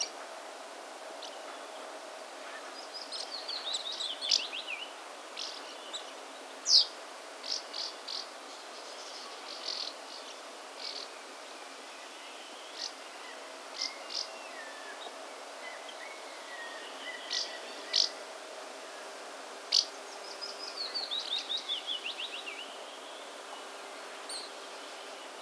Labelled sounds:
Common House Martin (Delichon urbicum)